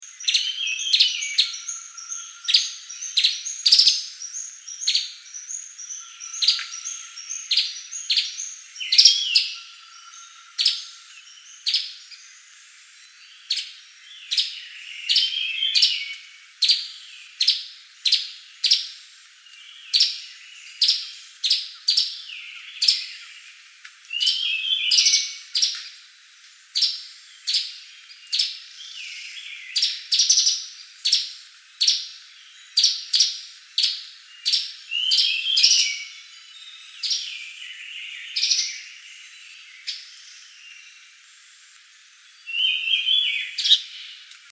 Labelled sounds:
Streaked Spiderhunter (Arachnothera magna)
- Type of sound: song
- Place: Tam Dao, Vietnam